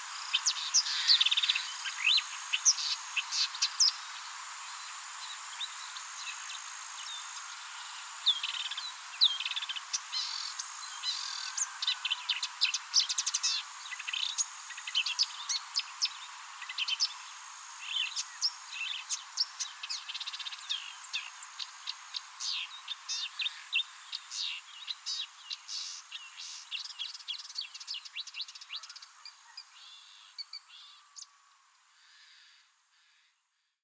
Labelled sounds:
Marsh Warbler (Acrocephalus palustris)
- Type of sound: song